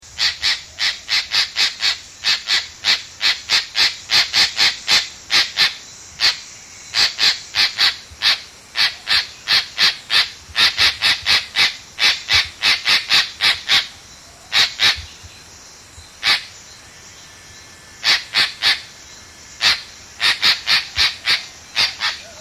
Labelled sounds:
Inca Jay (Cyanocorax yncas)
- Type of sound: call
- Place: Serranías Beu & Chepete, Pilón Lajas Biosphere R., La Paz, Bolivia
- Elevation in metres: 750
- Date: 1998-09-11 10:23
- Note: At 1250 m